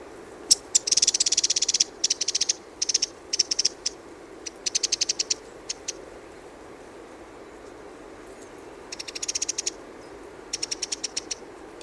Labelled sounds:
Cetti's Warbler (Cettia cetti)
- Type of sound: alarm call, call
- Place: Gif-sur-Yvette, Essonne, Île-de-France, France
- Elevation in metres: 60
- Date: 2020-12-05 09:30